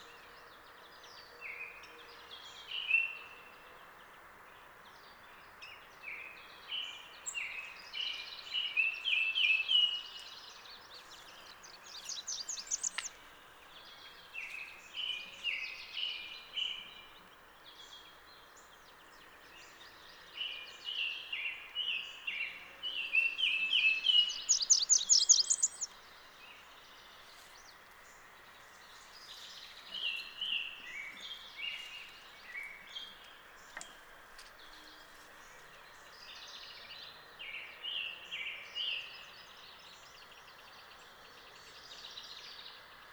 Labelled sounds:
Blackburnian Warbler (Setophaga fusca)